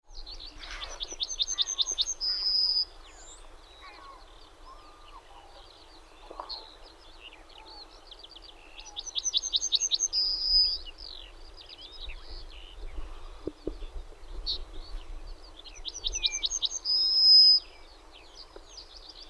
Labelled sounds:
Yellowhammer (Emberiza citrinella)
- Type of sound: song
- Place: Gmina Szreńsk (near Kobuszyn), mławski, mazowieckie, Poland
- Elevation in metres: 110
- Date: 2018-04-17 09:30